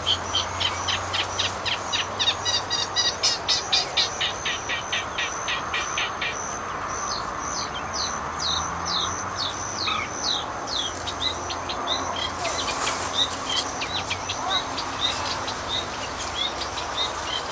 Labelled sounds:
African Reed Warbler (Acrocephalus baeticatus)
- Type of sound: song